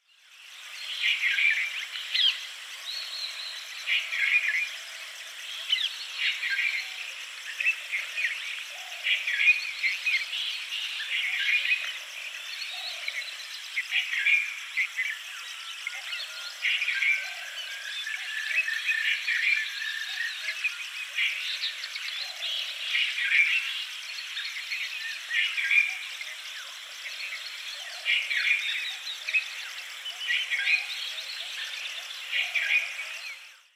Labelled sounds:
Red-vented Bulbul (Pycnonotus cafer)
- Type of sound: call
- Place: Chitwan (near Ratnanagar), Narayani, Central Region, Nepal
- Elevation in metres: 190
- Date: 2012-03-29 09:00